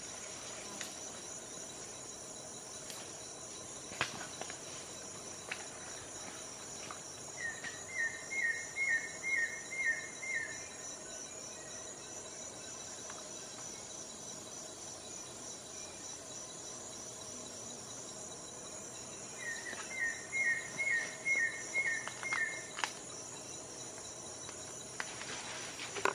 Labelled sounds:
White-shouldered Antbird (Percnostola melanoceps)
- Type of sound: song